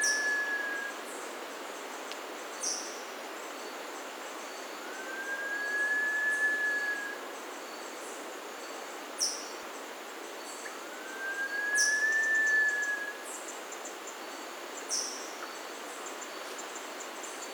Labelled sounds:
Green-backed Kingfisher (Actenoides monachus)